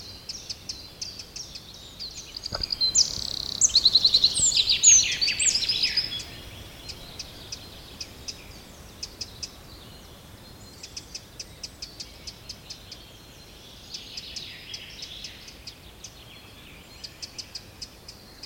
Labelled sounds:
Eurasian Wren (Troglodytes troglodytes)
- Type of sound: call, song
- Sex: female, male
- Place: Gmina Leoncin (near Cisowe), Nowy Dwór Mazowiecki County, Masovian Voivodeship, Poland
- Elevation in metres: 90
- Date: 2021-04-01 09:00
- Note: pair near the nest. I see the nest